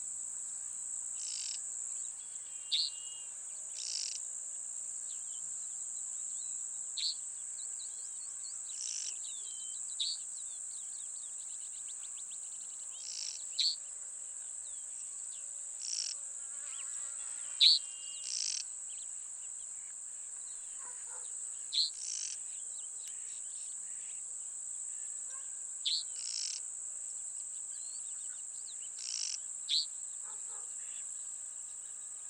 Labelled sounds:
Eastern Meadowlark (Sturnella magna)
- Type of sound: call